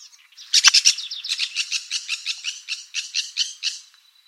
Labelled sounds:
Green-cheeked Parakeet (Pyrrhura molinae)
- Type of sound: call
- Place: Jardin Botanico Santa Cruz, Bolivia
- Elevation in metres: 400
- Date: 2015-05-02 08:00